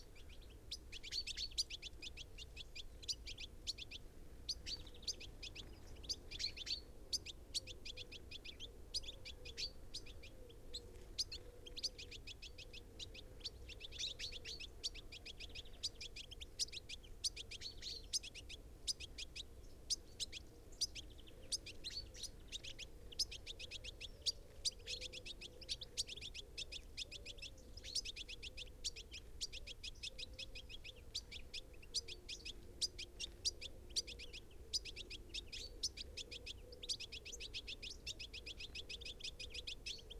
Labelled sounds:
European Goldfinch (Carduelis carduelis)
- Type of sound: call
- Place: Ryedale District (near Helperthorpe), North Yorkshire, England, United Kingdom
- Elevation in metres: 80
- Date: 2015-09-06 07:40